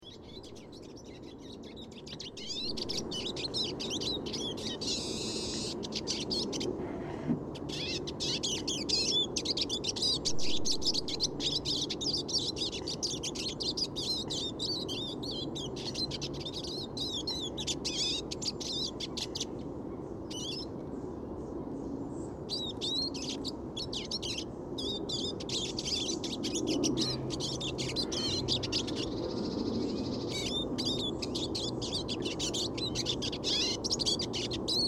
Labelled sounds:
Eurasian Siskin (Spinus spinus)
- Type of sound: song
- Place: Broxbourne District (near Cheshunt), Essex, England, United Kingdom
- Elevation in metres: 20
- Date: 2018-02-08 10:00